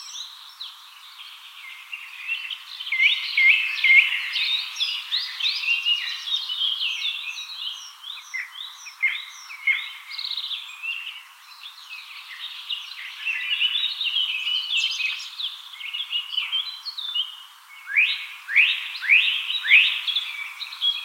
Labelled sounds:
Song Thrush (Turdus philomelos)
- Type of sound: song